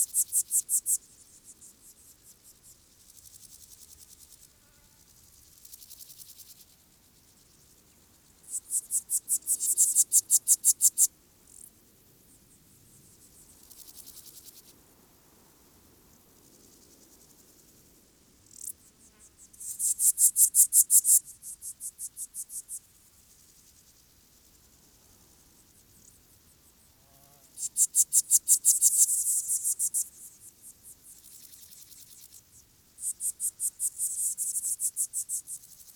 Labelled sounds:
Mieg's Saddle Bush-cricket (Neocallicrania miegii)
- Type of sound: calling song